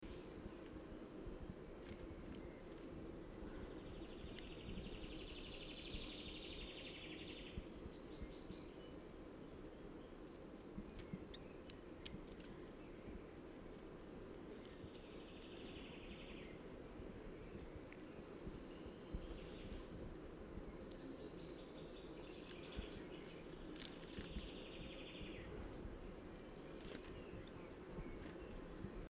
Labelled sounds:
Madeira Firecrest (Regulus madeirensis)
- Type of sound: call
- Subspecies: madeirensis
- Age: adult
- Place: Parque natural do ribeiro Frio, Madeira, Portugal
- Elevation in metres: 800
- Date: 2009-08-03 11:59
- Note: Bird regularly split, becoming R. madeirensis (e.g. HBW), calls sound quite different